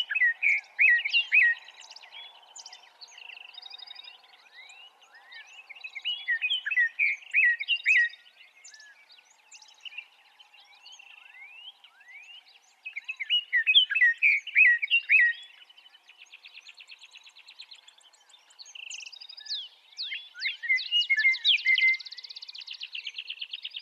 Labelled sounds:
Scott's Oriole (Icterus parisorum)
- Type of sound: dawn song